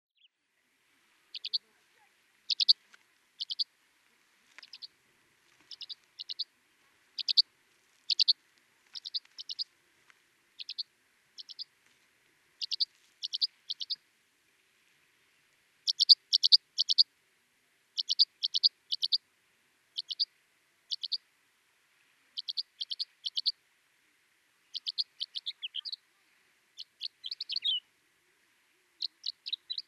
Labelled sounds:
Blanford's Lark (Calandrella blanfordi)
- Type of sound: song
- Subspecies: erlangeri
- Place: Gefersa reservoir, Addis Ababa, Ethiopia
- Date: 2015-11-29 16:30